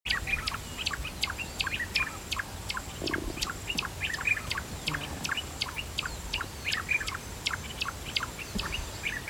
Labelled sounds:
Croaking Cisticola (Cisticola natalensis)
- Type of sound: song
- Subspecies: strangei
- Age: adult
- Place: Near Keekorok, Mara, Narok County, Kenya
- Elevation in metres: 1500
- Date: 2022-10-05 08:12
- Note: Bird on low bush about 4 feet above the ground; savannah grassland with scattered bushes. Third different call from the same bird. Recorded using Voice Record Pro; amplified using Audacity